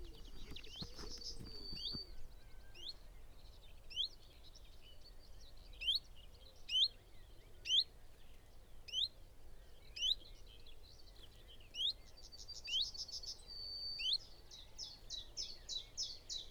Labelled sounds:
Common Chiffchaff (Phylloscopus collybita)
- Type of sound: call, song
- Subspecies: collybita
- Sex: female, male
- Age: adult
- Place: Ryedale District (near Helperthorpe), North Yorkshire, England, United Kingdom
- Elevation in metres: 80
- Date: 2022-05-31 07:39
- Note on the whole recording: Chiffchaff call ... not edited ... background noise ... female visiting nest ... male singing from tree opposite